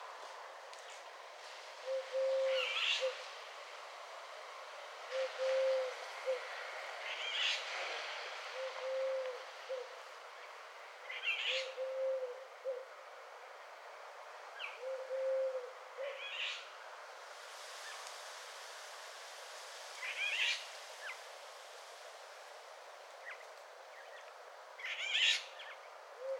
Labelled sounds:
Eurasian Golden Oriole (Oriolus oriolus)
- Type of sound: call
- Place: Bernalda (near Santa Palagina II), Provincia di Matera, Basilicata, Italy
- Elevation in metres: 10
- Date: 2017-07-18 05:30
- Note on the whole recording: Two individuals, one chasing the other, high in trees